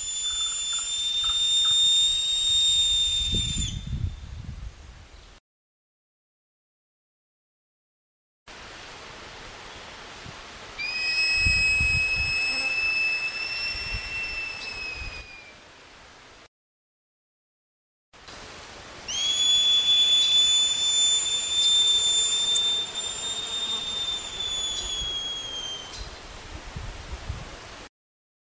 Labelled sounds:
Great Black Hawk (Buteogallus urubitinga)
- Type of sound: call